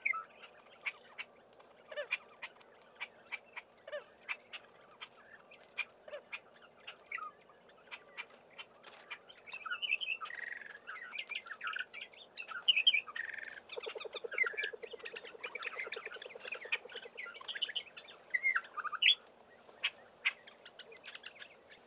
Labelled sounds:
Lesser Swamp Warbler (Acrocephalus gracilirostris)